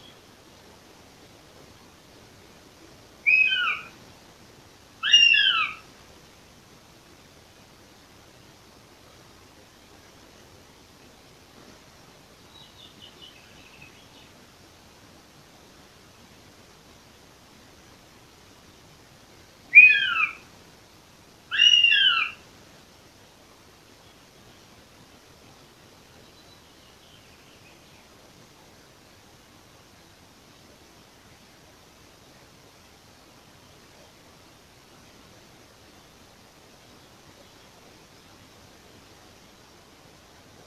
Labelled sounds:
Northern Goshawk (Accipiter gentilis)
- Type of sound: begging call